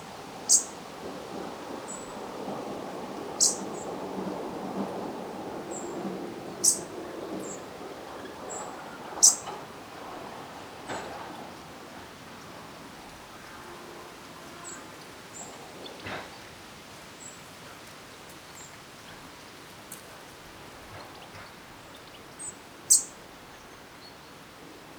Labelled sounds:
European Robin (Erithacus rubecula)
- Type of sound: call